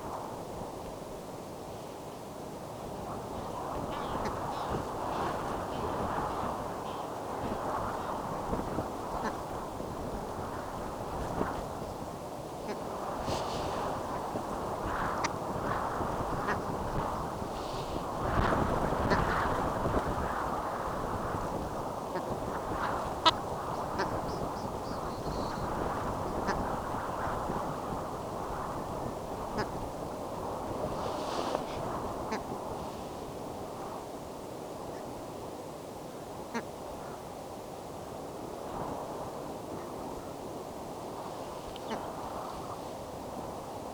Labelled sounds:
Great Skua (Stercorarius skua)